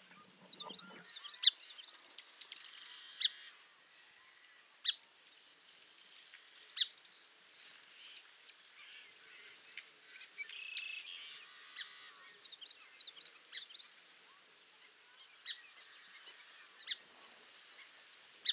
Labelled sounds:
Red-winged Blackbird (Agelaius phoeniceus)
- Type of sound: call